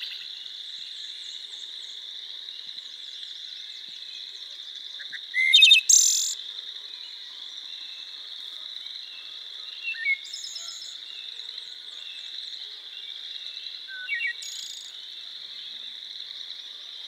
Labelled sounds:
Wood Thrush (Hylocichla mustelina)
- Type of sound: song